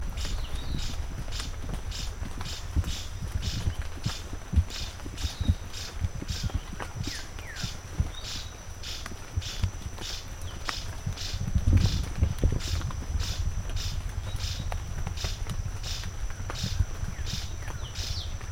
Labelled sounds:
White-browed Antbird (Myrmoborus leucophrys)
- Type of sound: alarm call
- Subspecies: leucophrys
- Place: NR Maycu, just N of Miazi, Zurmi, Nangaritza, Zamora Chinchipe, Ecuador
- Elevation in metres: 900
- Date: 2020-02-01 09:42